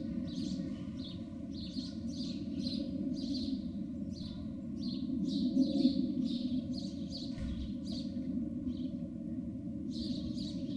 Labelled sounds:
House Sparrow (Passer domesticus)